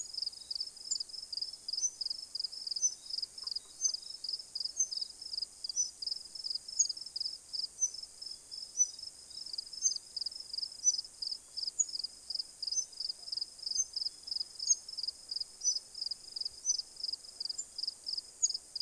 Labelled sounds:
Blue-throated Mountaingem (Lampornis clemenciae)
- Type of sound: song